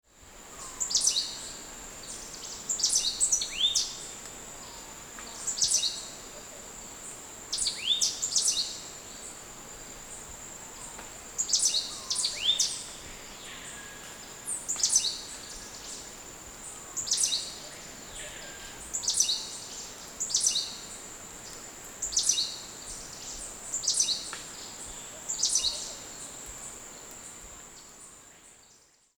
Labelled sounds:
White-lored Euphonia (Euphonia chrysopasta)
- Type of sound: song
- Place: Canopy Walkway, Iwokrama Reserve, Guyana
- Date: 2010-11-16